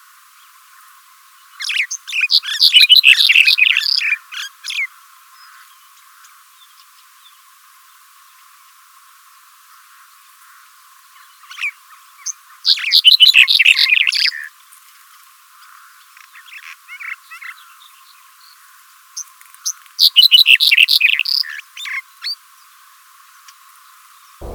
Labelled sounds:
Red-headed Bunting (Emberiza bruniceps)
- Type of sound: song